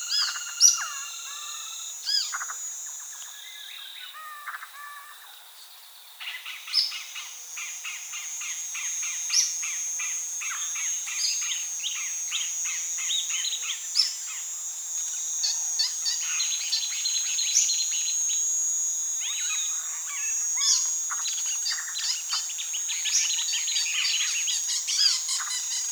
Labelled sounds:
Sooty-headed Tyrannulet (Phyllomyias griseiceps)